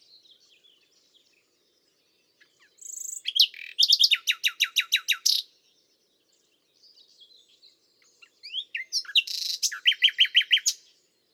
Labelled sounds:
Common Nightingale (Luscinia megarhynchos)
- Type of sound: song